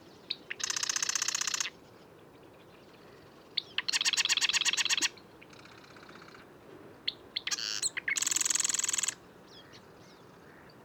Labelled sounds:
Marsh Wren (Cistothorus palustris)
- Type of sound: song